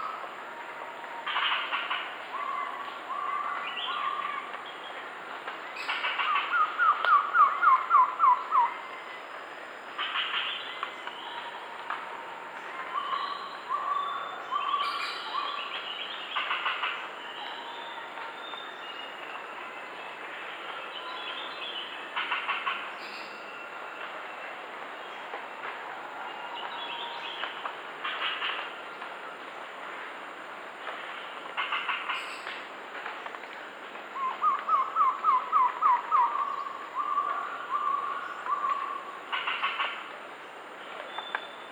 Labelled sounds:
Diard's Trogon (Harpactes diardii)
- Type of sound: song